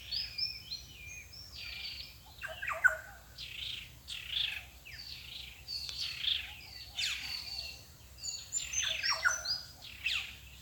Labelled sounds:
Varied Triller (Lalage leucomela)
- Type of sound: song
- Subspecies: rufiventris
- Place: East Point, Darwin Municipality, Northern Territory, Australia
- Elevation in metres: 20
- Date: 2021-10-27 07:51